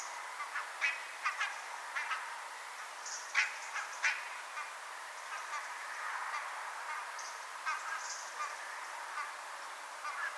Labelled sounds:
Barnacle Goose (Branta leucopsis)
- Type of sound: nocturnal flight call
- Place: Bremerhaven, Bremen, Germany
- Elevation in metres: 10
- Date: 2020-11-08 05:00